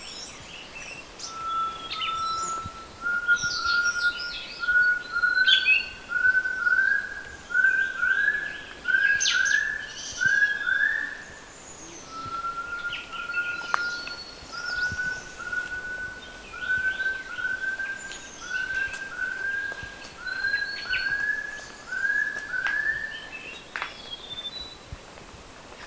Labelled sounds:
Rufous-throated Partridge (Arborophila rufogularis)
- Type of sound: song